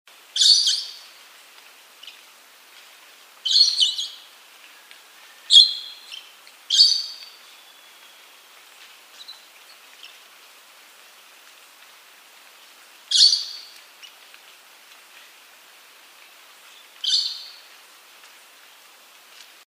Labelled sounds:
Rusty-faced Parrot (Hapalopsittaca amazonina)
- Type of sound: call
- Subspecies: theresae
- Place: Pico Humboldt Trail, Mérida, Venezuela
- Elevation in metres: 2500
- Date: 2009-02-07